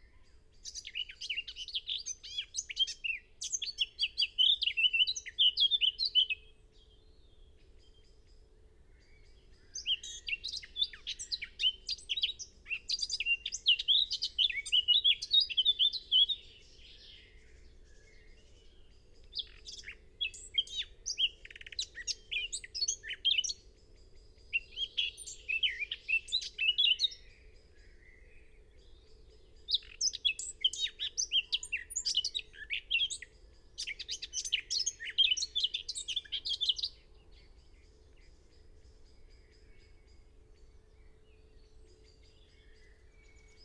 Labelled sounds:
Eurasian Blackcap (Sylvia atricapilla)
- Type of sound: song